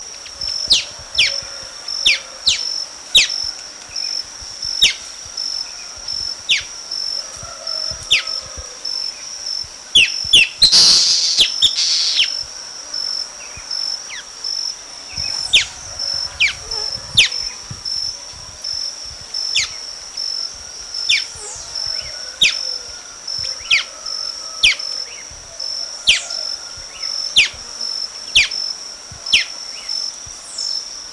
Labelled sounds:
Santa Marta Antbird (Drymophila hellmayri)
- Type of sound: call, song
- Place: Santa Marta Lorenzo road, Magdalena, Colombia
- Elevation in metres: 500
- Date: 1994-01-03 09:00
- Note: ID certainty 100%. (Archiv. tape 24 side B track 18 seq. B)